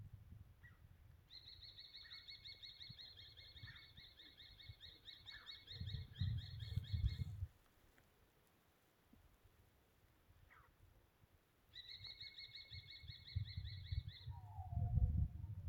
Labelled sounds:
Common Kestrel (Falco tinnunculus)
- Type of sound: call
- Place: Yu Shu Zang Zu Zi Zhi Zhou, Qing Hai Sheng, China
- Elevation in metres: 4300
- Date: 2023-06-23 11:02